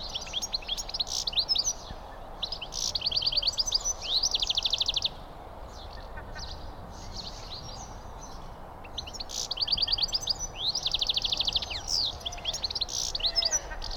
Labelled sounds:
European Goldfinch (Carduelis carduelis)
- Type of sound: song